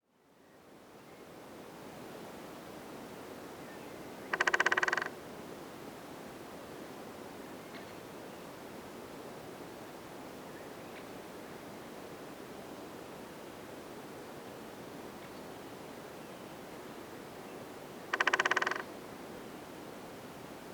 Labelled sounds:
Great Spotted Woodpecker (Dendrocopos major)
- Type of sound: drumming
- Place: Väänikvere, Tartu, Tartu County, Estonia
- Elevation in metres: 60
- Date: 2024-03-22 08:00